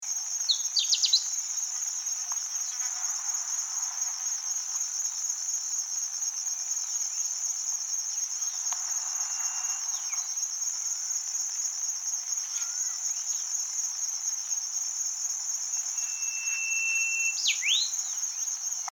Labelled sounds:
Pale-footed Bush Warbler (Urosphena pallidipes)
- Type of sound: song
- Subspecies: laurentei
- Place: Nanling NNR-outside, Ruyuan County, Shaoguan Shi, Guangdong Sheng, China
- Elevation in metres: 480
- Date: 2016-05-14 18:00
- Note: same individual with XC316914